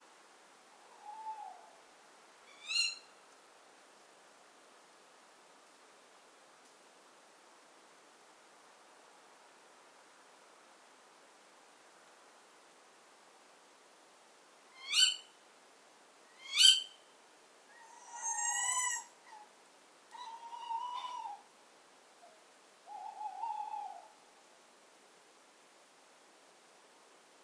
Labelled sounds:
Tawny Owl (Strix aluco)
- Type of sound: call, song
- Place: New Forest District (near Barton on Sea), Hampshire, England, United Kingdom
- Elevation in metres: 30
- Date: 2014-09-07 21:00
- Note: Young males learning a proper song.Wouldn't it make this a subsong?